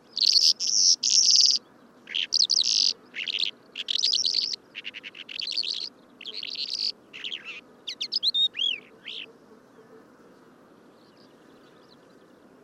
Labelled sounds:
Calandra Lark (Melanocorypha calandra)
- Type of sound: song